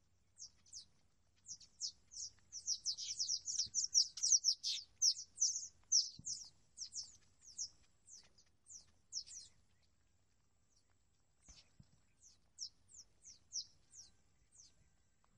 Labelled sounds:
Black-headed Weaver (Ploceus melanocephalus)